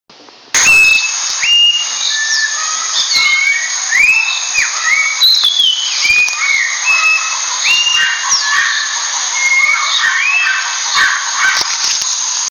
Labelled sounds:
Yellow-backed Oriole (Icterus chrysater)
- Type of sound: song
- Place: Portalon, Quepos, Puntarenas, Costa Rica
- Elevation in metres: 10
- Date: 2014-10-15 16:30